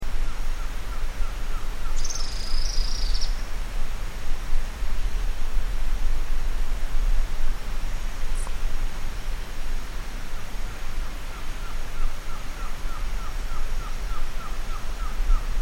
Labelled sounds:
Ecuadorian Tyrannulet (Phylloscartes gualaquizae)
- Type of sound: song
- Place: Mirador de Lumbaqui, Sucumbios, Ecuador
- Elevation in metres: 800
- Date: 2012-01-18 08:35